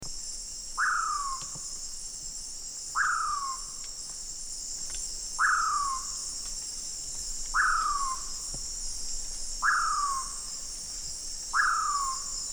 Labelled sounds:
Ocellated Poorwill (Nyctiphrynus ocellatus)
- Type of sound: song
- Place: Colniza, Mato Grosso, Brazil
- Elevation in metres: 100
- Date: 2016-07-06 18:30